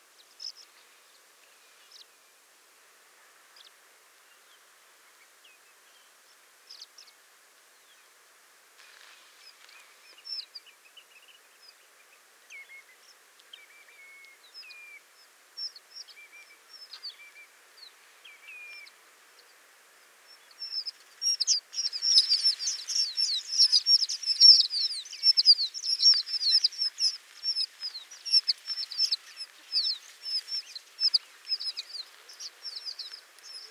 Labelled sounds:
Horned Lark (Eremophila alpestris)
- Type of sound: call, flight call
- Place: De Cocksdorp, Texel, North Holland, Netherlands
- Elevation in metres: 0
- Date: 2020-11-06 13:07